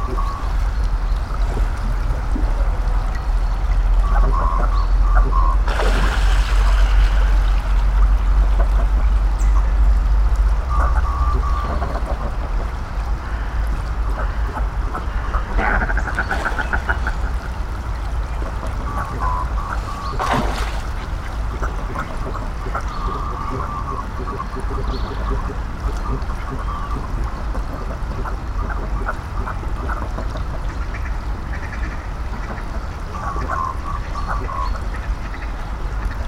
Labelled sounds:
Common Merganser (Mergus merganser)